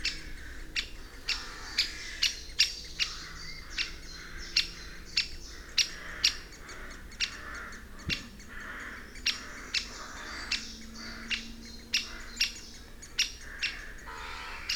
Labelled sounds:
Great Spotted Woodpecker (Dendrocopos major)
- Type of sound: call, drumming
- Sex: female, male
- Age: juvenile
- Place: Ryedale District (near West Heslerton), North Yorkshire, England, United Kingdom
- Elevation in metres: 170
- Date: 2014-06-13 05:54
- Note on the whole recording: Great spotted woodpecker ... close to nest soundscape ... not filtered ... parabolic